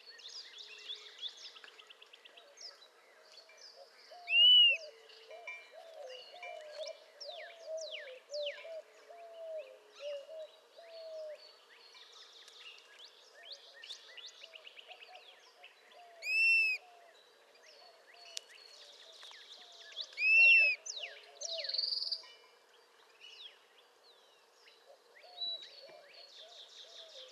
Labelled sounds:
Dusky-capped Flycatcher (Myiarchus tuberculifer)
- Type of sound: call